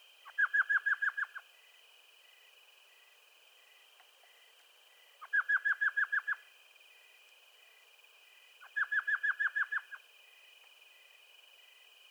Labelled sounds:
Elf Owl (Micrathene whitneyi)
- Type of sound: song